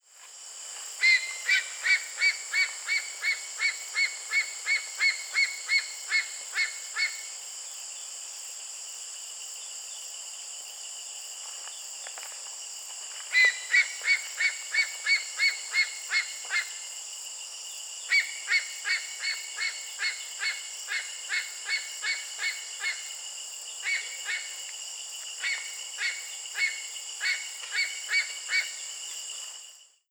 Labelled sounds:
Brown-cheeked Hornbill (Bycanistes cylindricus)
- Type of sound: call
- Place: Nsuta Forest, Ghana
- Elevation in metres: 60
- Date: 2016-03-21 16:30